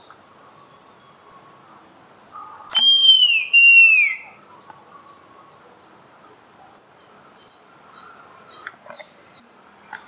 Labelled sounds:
Striped Owl (Asio clamator)